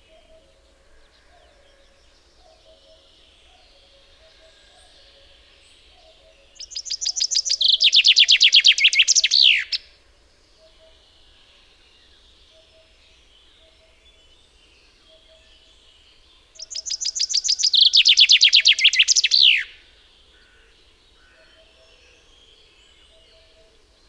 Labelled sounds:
Common Chaffinch (Fringilla coelebs)
- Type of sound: song